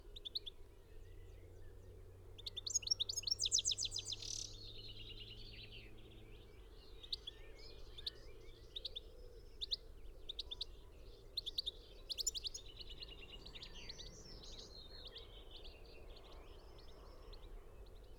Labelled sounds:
European Goldfinch (Carduelis carduelis)
- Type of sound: call, flight call
- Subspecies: carduelis
- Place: Ryedale District, (near West Lutton), North Yorkshire, England, United Kingdom
- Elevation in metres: 90
- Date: 2019-05-01 07:26